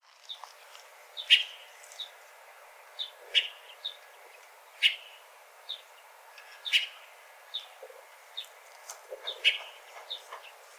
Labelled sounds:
Grey-crowned Rosy Finch (Leucosticte tephrocotis)
- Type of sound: call
- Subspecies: umbrina
- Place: St. Paul Island, Alaska, United States
- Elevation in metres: 3
- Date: 2012-06-20 12:27
- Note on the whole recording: Several call types audible. Background calls are also this species. Three adults near a nest